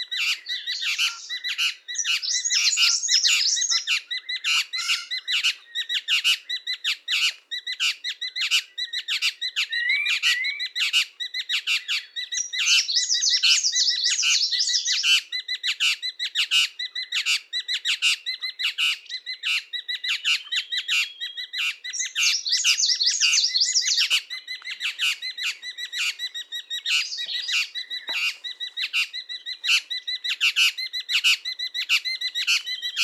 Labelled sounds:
Chinese Babax (Pterorhinus lanceolatus)
- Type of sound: call